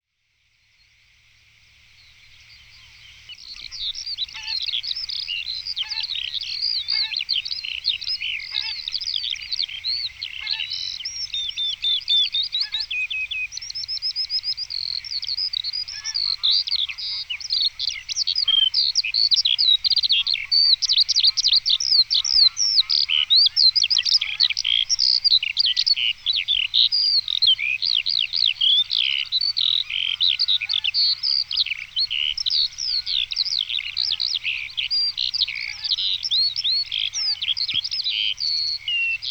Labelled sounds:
Eurasian Skylark (Alauda arvensis)
- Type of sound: song
- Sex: male
- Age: adult
- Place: Spøttrup, Skive Municipality, Central Denmark Region, Denmark
- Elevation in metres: 0
- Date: 2024-03-25 09:36
- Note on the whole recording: Wind- and traffic noise reduced through EQ. A very short clip of ambient sound added to the start of the recording to make fade-in possible without affecting the song sequence itself